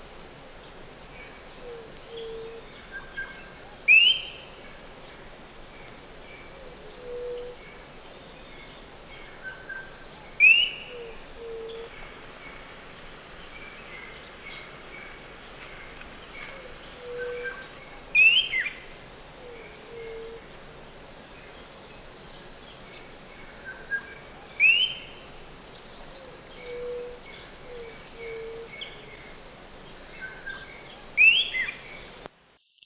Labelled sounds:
Golden-winged Cacique (Cacicus chrysopterus)
- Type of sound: call
- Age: adult
- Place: Parque Nacional Chaco, Sargento Cabral Department, Chaco Province, Argentina
- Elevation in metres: 80
- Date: 1998-08-23 09:00
- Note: Short ascending calls of a cacique